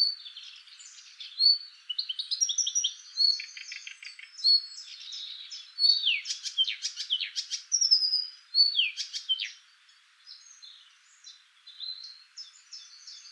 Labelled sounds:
Blyth's Reed Warbler (Acrocephalus dumetorum)
- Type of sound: song